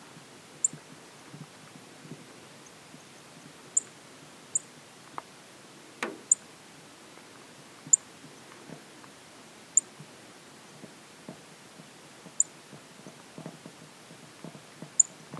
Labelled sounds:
Bell's Sparrow (Artemisiospiza belli)
- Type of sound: call
- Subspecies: canescens
- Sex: male
- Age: adult
- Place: 215th East/Ave. I, Antelope Valley, Los Angeles County, California, United States
- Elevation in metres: 900
- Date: 2020-12-06 12:55
- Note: Recorded at a range of roughly 20 meters in an area dominated by creosote bushes. Edits: trimmed. Some of the calls saturated. Equipment: Sony PCM-M10, Sennheiser ME62, and a Telinga 22 inch parabola hand-held. Handling noise and an airplane are also audible